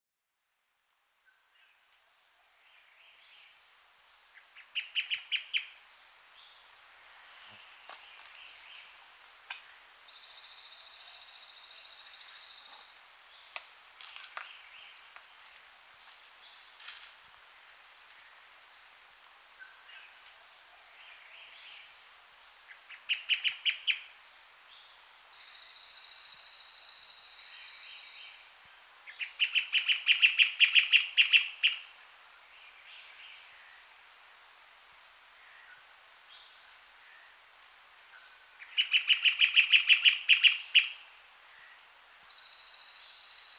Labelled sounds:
White-collared Foliage-gleaner (Anabazenops fuscus)
- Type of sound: alarm call
- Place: Sertão do Cantagalo, Angra dos Reis, RJ, Brazil
- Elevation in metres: 130
- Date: 2021-07-16 12:35